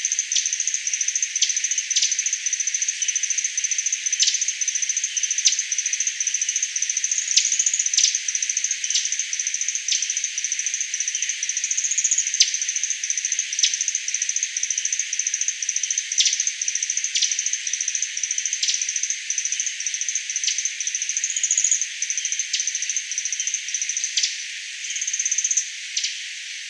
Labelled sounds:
Evergreen Forest Warbler (Bradypterus lopezi)
- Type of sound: call